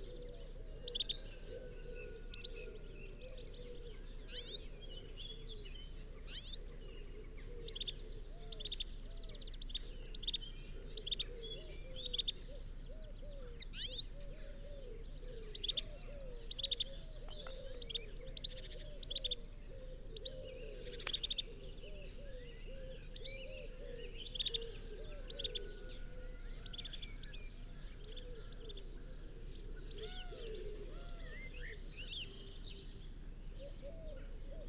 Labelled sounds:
European Goldfinch (Carduelis carduelis)
- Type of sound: song